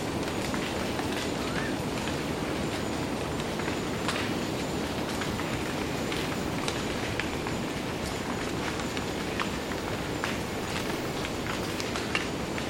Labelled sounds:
Greater Racket-tailed Drongo (Dicrurus paradiseus)
- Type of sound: call